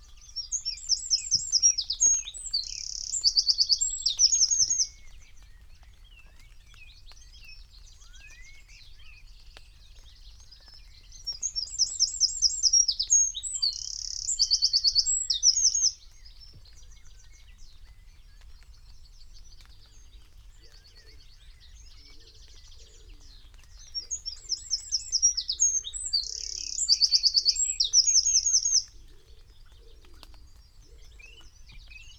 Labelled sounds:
Eurasian Wren (Troglodytes troglodytes)
- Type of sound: song